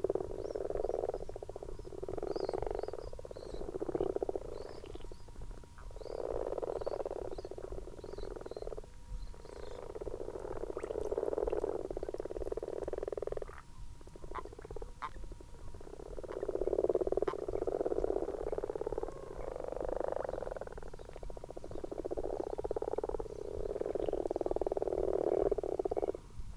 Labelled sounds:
Common Frog (Rana temporaria)
- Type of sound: advertisement call